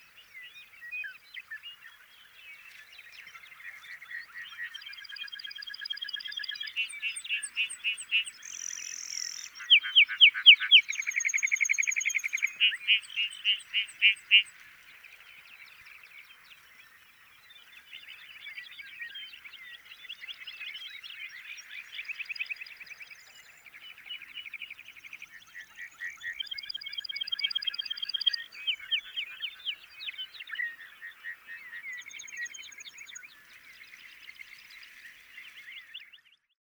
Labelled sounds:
Lark Bunting (Calamospiza melanocorys)
- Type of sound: song